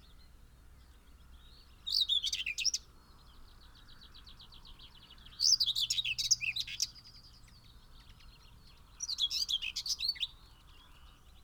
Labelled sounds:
Common Whitethroat (Curruca communis)
- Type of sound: song